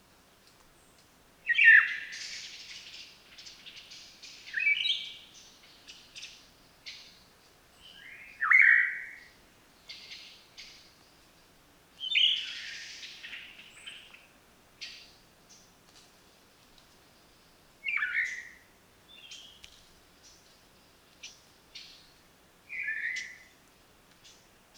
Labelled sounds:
Amami Thrush (Zoothera major)
- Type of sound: song